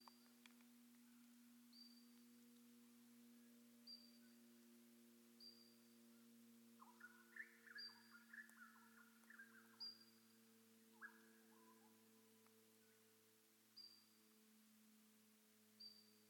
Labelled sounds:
Grey Butcherbird (Cracticus torquatus)
- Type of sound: song
- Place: Beekeeper Road, Flynn, Shire of York, Western Australia, Australia
- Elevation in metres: 300
- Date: 2021-04-14 09:30
- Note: Plane noise in background, reduced as much as possible with Audacity. Rufous Treecreeper also calling in background (high-pitched 'peep'). One bird singing/calling from a distance away, however another bird was also observed in the same tree as singing/calling bird. Weather warming up and sunny, no cloud cover